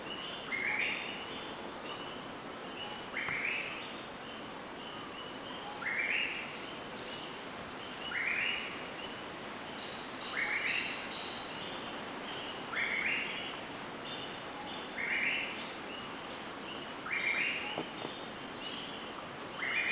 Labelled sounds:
Fülleborn's Boubou (Laniarius fuelleborni)
- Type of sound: call
- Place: Vikongwa camp and general area, Ndundulu, Udzungwa Mts, Tanzania
- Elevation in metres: 1500
- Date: 2018-11-04 15:01
- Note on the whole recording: Have cut away minor sections